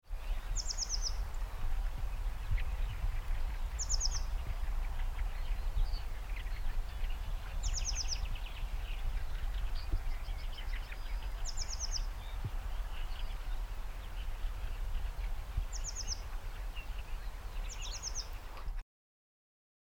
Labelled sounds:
Eurasian Blue Tit (Cyanistes caeruleus)
- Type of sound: call, flight call
- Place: Gmina Szreńsk (near Doziny), mławski, mazowieckie, Poland
- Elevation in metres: 120
- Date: 2019-04-18 10:00